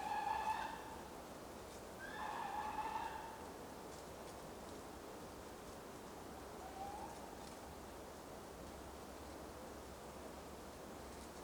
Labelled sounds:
Tawny Owl (Strix aluco)